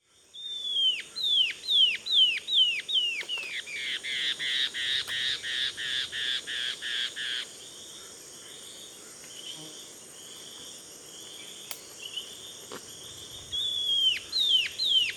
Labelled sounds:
White-breasted Antbird (Rhegmatorhina hoffmannsi)
- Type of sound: song
- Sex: male
- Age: adult
- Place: Machadinho d'Oeste, Rondônia, Brazil
- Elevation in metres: 120
- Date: 2023-09-22 15:30